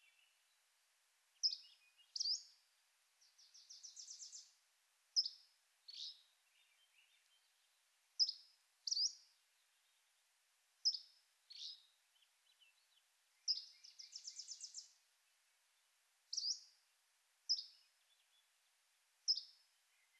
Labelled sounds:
American Dusky Flycatcher (Empidonax oberholseri)
- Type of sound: song